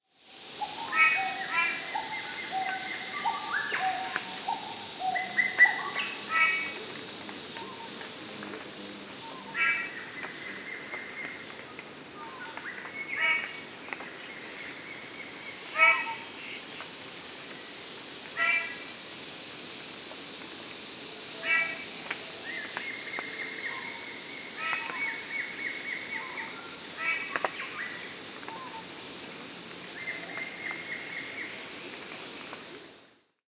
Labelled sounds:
Barred Cuckooshrike (Coracina lineata)
- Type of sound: call
- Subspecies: lineata
- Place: Julatten, Mareeba Shire, Queensland, Australia
- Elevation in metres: 440
- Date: 2020-01-13 17:00